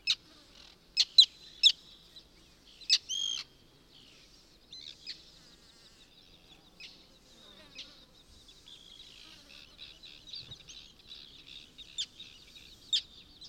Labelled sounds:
Arctic Tern (Sterna paradisaea)